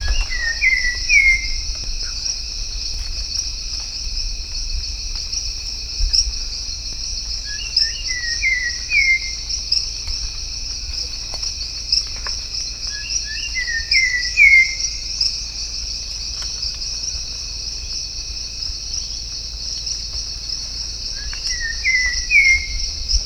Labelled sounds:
Red-crowned Ant Tanager (Habia rubica)
- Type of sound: song
- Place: Posada Amazonas, Tambopata, Madre de Dios, Peru
- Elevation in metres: 220
- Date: 2015-01-03 09:00
- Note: Filtering: high/low pass + noise removal